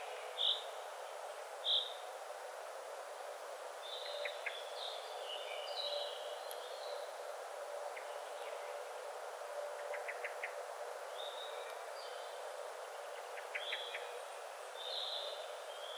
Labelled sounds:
Common Chaffinch (Fringilla coelebs)